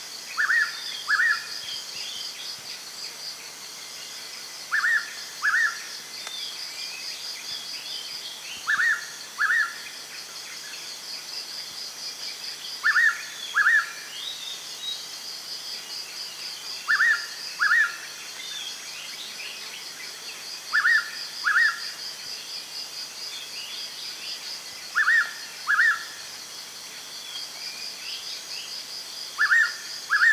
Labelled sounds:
Blue-winged Pitta (Pitta moluccensis)
- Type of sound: song